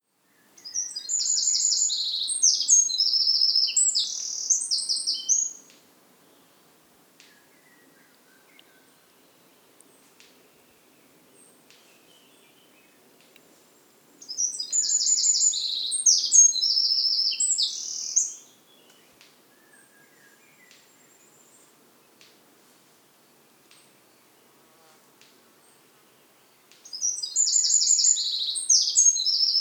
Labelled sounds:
Eurasian Wren (Troglodytes troglodytes)
- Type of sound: song
- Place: Mélagues, Aveyron, Occitanie, France
- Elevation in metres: 800
- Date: 2017-06-08 10:05